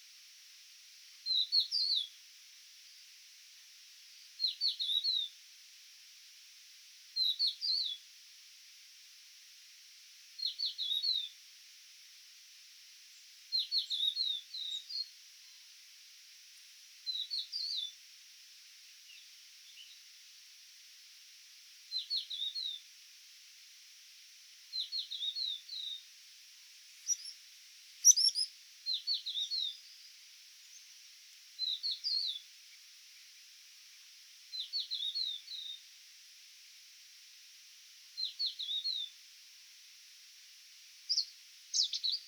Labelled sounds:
Crested Lark (Galerida cristata)
- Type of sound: call